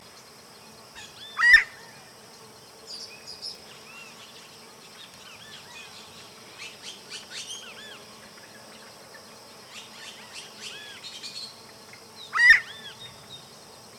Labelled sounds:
Elegant Quail (Callipepla douglasii)
- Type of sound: song
- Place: San Blas area, Nayarit, Mexico
- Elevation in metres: 0
- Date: 2002-04-02 08:00
- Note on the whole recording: ID certainty 100%. (Archiv. tape 145 side B track 4 seq. B)